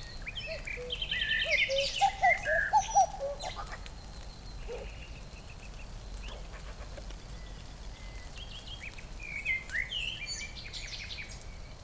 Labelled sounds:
Common Blackbird (Turdus merula)